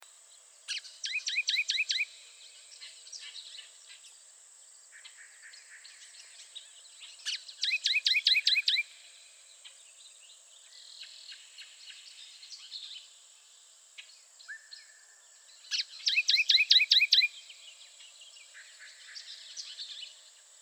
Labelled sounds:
Canyon Towhee (Melozone fusca)
- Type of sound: song
- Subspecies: mesoleuca
- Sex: male
- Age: adult
- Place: Leslie Canyon National Wildlife Refuge, Cochise County, Arizona, United States
- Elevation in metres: 1400
- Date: 2022-07-29 08:18
- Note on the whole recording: from an exposed perch 12 m up on the dead branches of an ash tree; switches song types after 2:05; uses call as introduction to songs